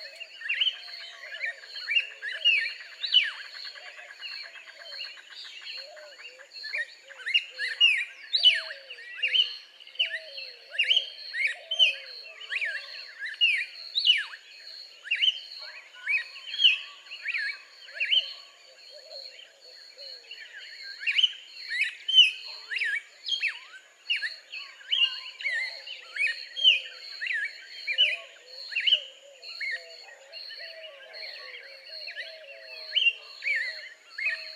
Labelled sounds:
Yellow Grosbeak (Pheucticus chrysopeplus)
- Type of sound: song